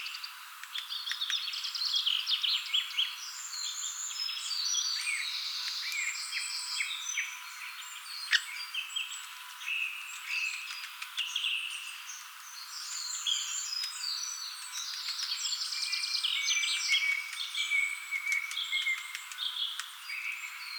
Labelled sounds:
Great Spotted Woodpecker (Dendrocopos major)